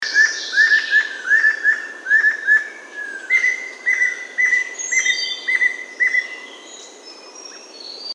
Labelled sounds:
Lesser Necklaced Laughingthrush (Garrulax monileger)
- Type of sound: call
- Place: Mishmi, nr Chidu (km10-12), Arunachal Pradesh, India
- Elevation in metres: 650
- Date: 2013-04-13 15:56